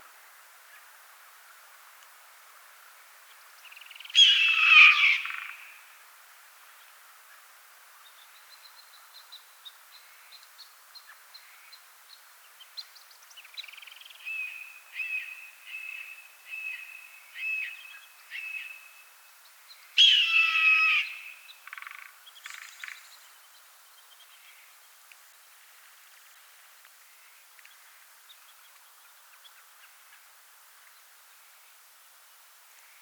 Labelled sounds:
Red-tailed Hawk (Buteo jamaicensis)
- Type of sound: flight call
- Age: adult
- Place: Swick Old Growth Interpretive Trail, Grant County, Oregon, United States
- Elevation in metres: 1500
- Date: 2019-05-19 11:30
- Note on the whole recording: Bird flying overhead above meadow. It called for quite awhile